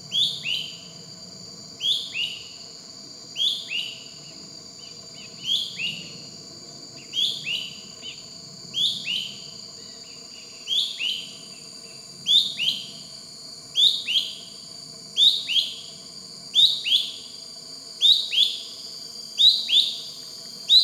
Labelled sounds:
Malaysian Hawk-Cuckoo (Hierococcyx fugax)
- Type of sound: call